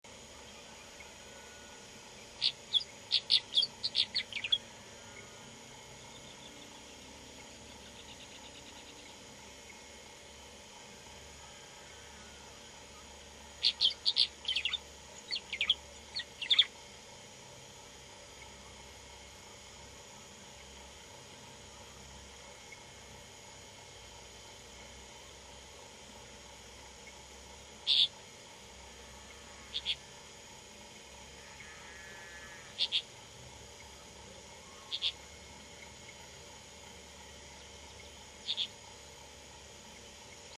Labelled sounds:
Brown-chested Martin (Progne tapera)
- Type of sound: call, song
- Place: Minas, Uruguay
- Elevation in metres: 00
- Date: 2006-10-15 8:00